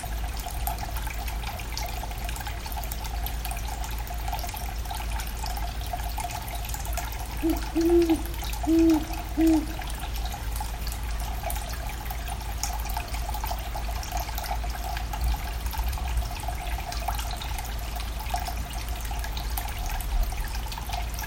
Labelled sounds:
Great Horned Owl (Bubo virginianus)
- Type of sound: call